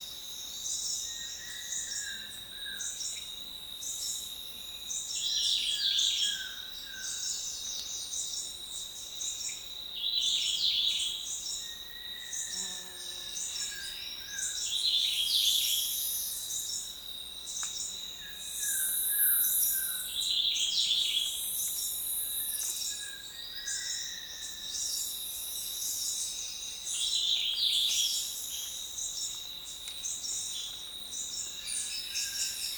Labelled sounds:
Collared Trogon (Trogon collaris)
- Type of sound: flight call, song
- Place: Parque Regional Barbas-Bremen, Filandia, Quindio. Sector Bremen-La Popa, Colombia
- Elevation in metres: 1800
- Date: 2007-11-07 05:55
- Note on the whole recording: REF: OHM004A 0633. Interior de bosque maduro- 20 m del Mic. Vocalización natural. Trocha Bremen-Buenos Aires. Clima despejado